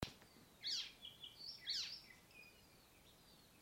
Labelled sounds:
Kauai Elepaio (Chasiempis sclateri)
- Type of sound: call
- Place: Alaka'i Swamp trail, Kaua'i, Hawaii, United States
- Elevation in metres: 1100
- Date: 2015-01-09 15:00